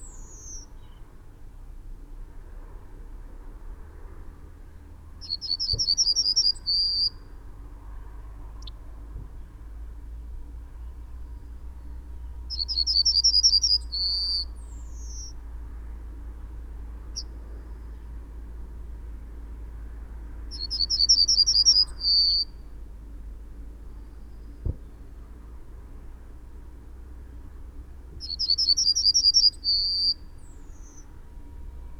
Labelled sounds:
Yellowhammer (Emberiza citrinella)